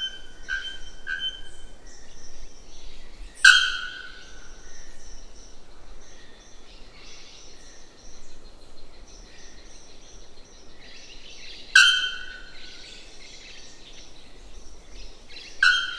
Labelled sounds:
Bare-throated Bellbird (Procnias nudicollis)
- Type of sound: song